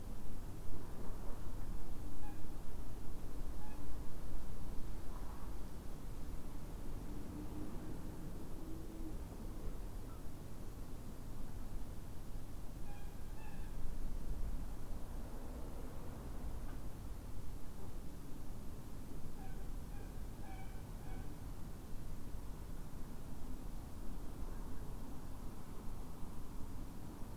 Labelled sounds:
Eurasian Coot (Fulica atra)
- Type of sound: nocturnal flight call
- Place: Great Britain (near Skelmanthorpe), West Yorkshire, England, United Kingdom
- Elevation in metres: 160
- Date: 2021-03-22 21:37